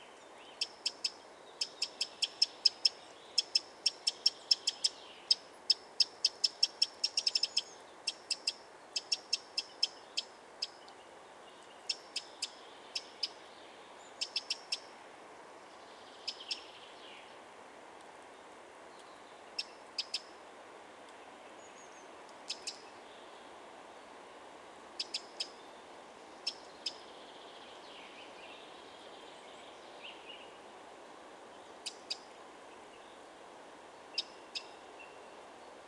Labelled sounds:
Eurasian Wren (Troglodytes troglodytes)